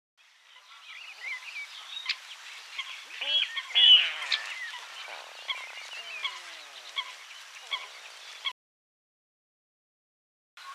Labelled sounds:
Water Rail (Rallus aquaticus)
- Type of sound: call